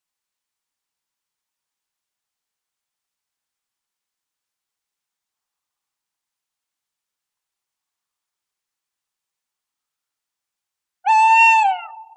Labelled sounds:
Tawny Owl (Strix aluco)
- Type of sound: song